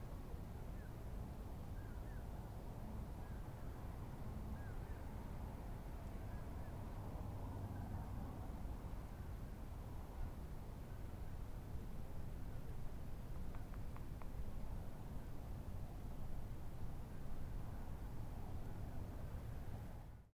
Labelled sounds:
Common Poorwill (Phalaenoptilus nuttallii)
- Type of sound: song